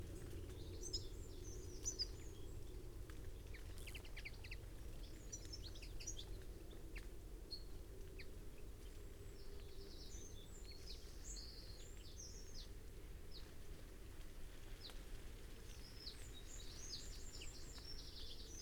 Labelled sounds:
European Goldfinch (Carduelis carduelis)
- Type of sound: call, flight call
- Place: Ryedale District (near West Heslerton), North Yorkshire, England, United Kingdom
- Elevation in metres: 170
- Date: 2017-08-16 07:20
- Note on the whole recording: Goldfinch calls ... not filtered ... parabolic ... background noise ... a wood pigeon landing gets the small flock airborne